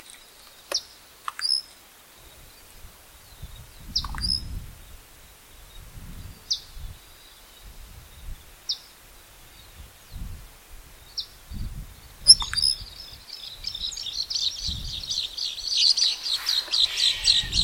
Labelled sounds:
White-winged Black Tyrant (Knipolegus aterrimus)
- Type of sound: song, display
- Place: Los Gigantes, Córdoba, Argentina
- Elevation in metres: 2000
- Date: 2016-12-01 19:00